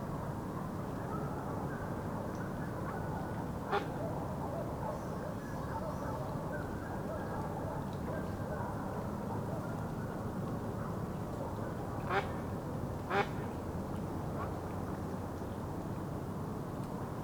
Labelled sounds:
Mallard (Anas platyrhynchos)
- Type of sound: call